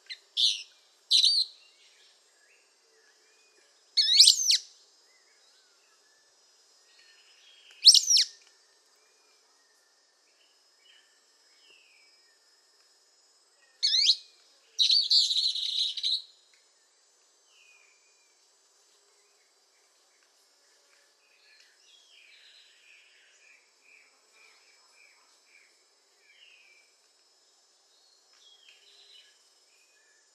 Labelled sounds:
Thick-billed Kingbird (Tyrannus crassirostris)
- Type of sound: call